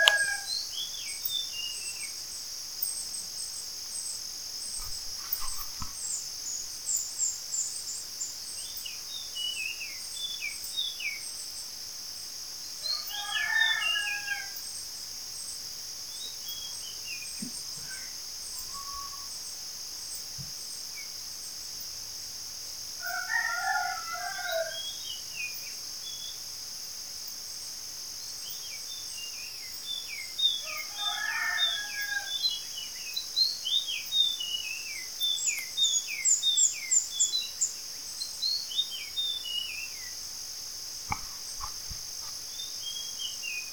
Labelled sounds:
Philippine Magpie-Robin (Copsychus mindanensis)
- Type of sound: song
- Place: Nug As Alcoy Cebu, Philippines
- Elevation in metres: 150
- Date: 2018-06-01 11:30